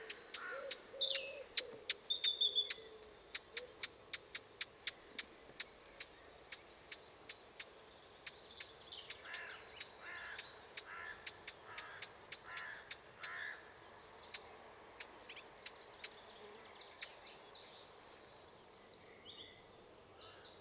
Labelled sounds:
Eurasian Blackcap (Sylvia atricapilla)
- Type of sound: "tak", call, nuptial call
- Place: Gif-sur-Yvette, Essonne, Île-de-France, France
- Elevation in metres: 60
- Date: 2020-05-21 09:00